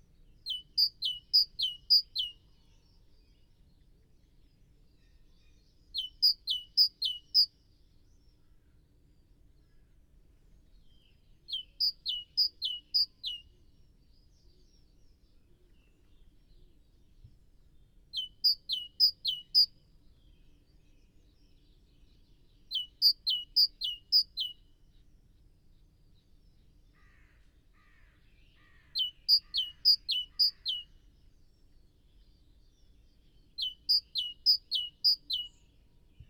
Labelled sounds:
Great Tit (Parus major)
- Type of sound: call